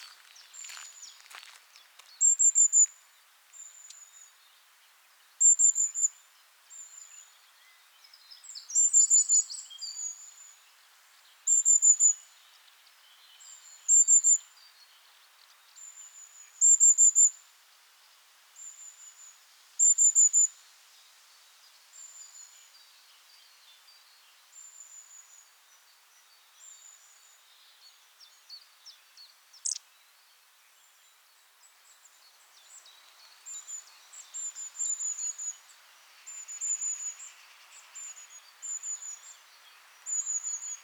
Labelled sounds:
Long-tailed Tit (Aegithalos caudatus)
- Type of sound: call, flight call
- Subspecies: europaeus
- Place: De Held, Groningen, Netherlands
- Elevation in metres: 0
- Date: 2022-05-10 19:00